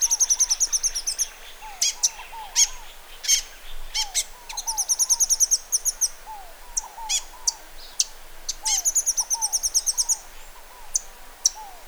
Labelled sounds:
Guira Tanager (Hemithraupis guira)
- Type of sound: canto